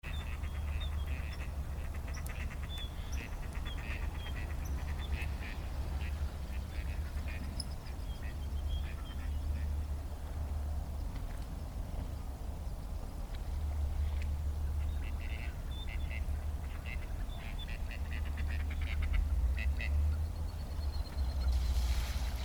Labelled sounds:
Gadwall (Mareca strepera)
- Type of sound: call
- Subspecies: strepera
- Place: Marais de l'Etournel, Pougny, Ain, France
- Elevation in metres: 340
- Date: 2009-02-23 16:30
- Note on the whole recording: Flock flying over, then landing nearby, followed by excited calls